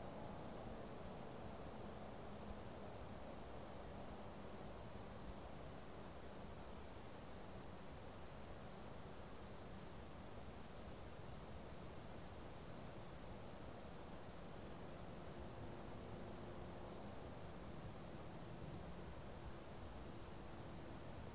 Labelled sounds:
Tawny Owl (Strix aluco)
- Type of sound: song